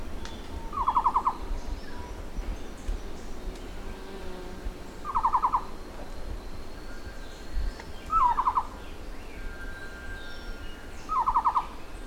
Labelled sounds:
Tepui Antpitta (Myrmothera simplex)
- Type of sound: call
- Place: Caracaraí, Roraima, Brazil
- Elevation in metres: 700
- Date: 2016-02-02 07:00